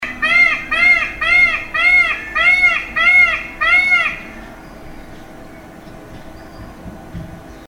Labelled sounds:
Indian Peafowl (Pavo cristatus)
- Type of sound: call
- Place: La Calera (Cundinamarca), Finca de gente local, Colombia
- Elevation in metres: 2500
- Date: 2012-12-10 08:00